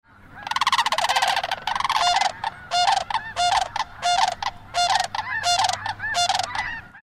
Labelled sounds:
Sandhill Crane (Antigone canadensis)
- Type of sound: call
- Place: Bosque del Apache NWR, United States
- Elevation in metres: 1381
- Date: 2010-12-26 09:49